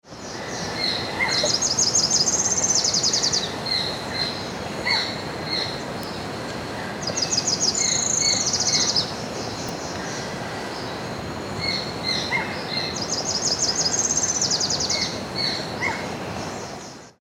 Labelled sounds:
Tropical Parula (Setophaga pitiayumi)
- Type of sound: song
- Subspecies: alarum
- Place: Napo: km 11.6 Narupa-Loreto road, Ecuador
- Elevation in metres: 1350
- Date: 1996-08-26